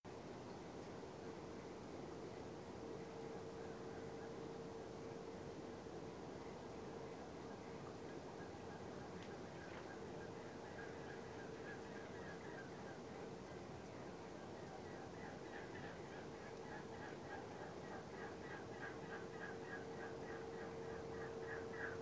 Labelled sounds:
Mute Swan (Cygnus olor)
- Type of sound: wingbeats
- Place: Arnhem, Arnhem, Gelderland, Netherlands
- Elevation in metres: 10
- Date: 2018-06-06 03:18